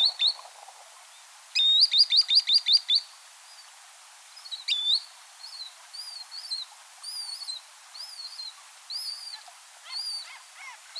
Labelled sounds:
Green Sandpiper (Tringa ochropus)
- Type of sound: call